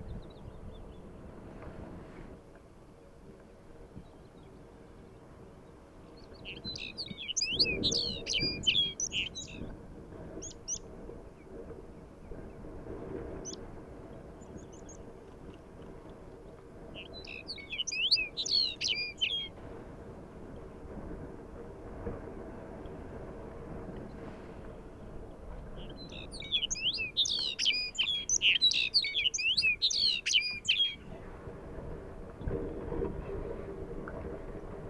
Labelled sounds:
Lapland Longspur (Calcarius lapponicus)
- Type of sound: song